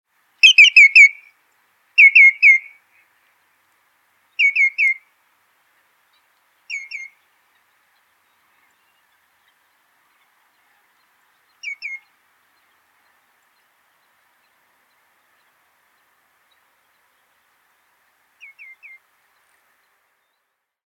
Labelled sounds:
Common Greenshank (Tringa nebularia)
- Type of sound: flight call
- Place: Gmina Baranów (near Baranów), powiat grodziski, Mazowieckie, Poland
- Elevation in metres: 90
- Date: 2020-08-28 06:00